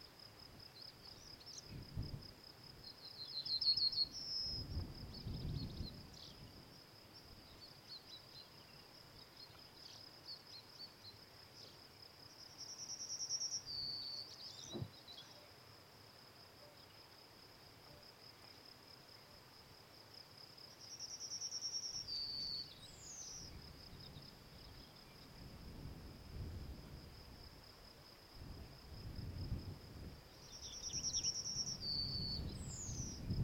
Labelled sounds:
Yellowhammer (Emberiza citrinella)
- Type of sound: song